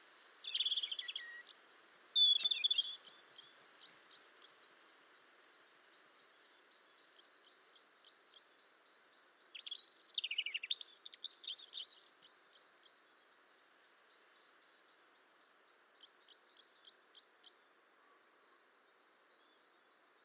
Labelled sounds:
European Robin (Erithacus rubecula)
- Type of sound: song
- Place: Raizeux, Yvelines, Île-de-France, France
- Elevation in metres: 130
- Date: 2020-02-17 15:00